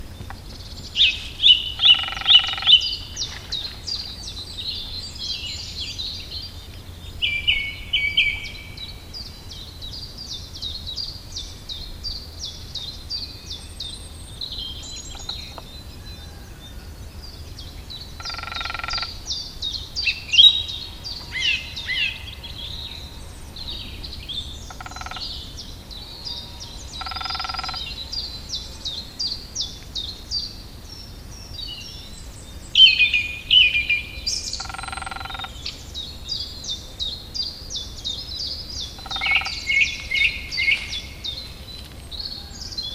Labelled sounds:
Lesser Spotted Woodpecker (Dryobates minor)
- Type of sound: drumming
- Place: Biscarrosse, Landes, Aquitaine, France
- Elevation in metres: 20
- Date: 2015-04-03 10:00
- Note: While listening the Song Thrush, we heard this drumming just behind us. The tree trunk was against the light and we only saw a small bird taking off from the trunk. Probably a Lesser Spotted Woodpecker, a common species in our pine forests. The habitat is between two lakes, along a canal